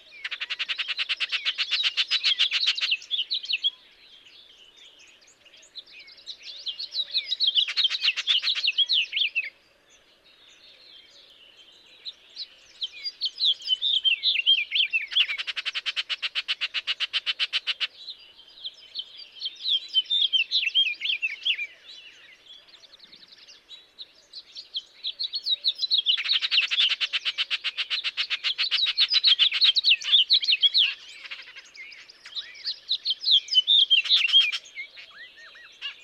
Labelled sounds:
Bullock's Oriole (Icterus bullockii)